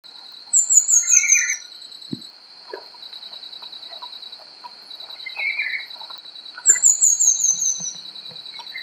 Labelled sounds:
Pin-tailed Manakin (Ilicura militaris)
- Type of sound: song
- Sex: male
- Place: Tabapuã, Cocalzinho de Goiás, Goiás, Brazil
- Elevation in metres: 1100
- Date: 2018-01-18 08:08